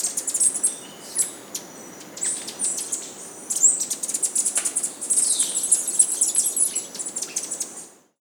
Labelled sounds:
Green-and-gold Tanager (Tangara schrankii)
- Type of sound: call
- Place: Nuevo Mundo, El Jardin de la sierra, Colombia
- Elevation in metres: 1200
- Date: 2020-12-16 16:30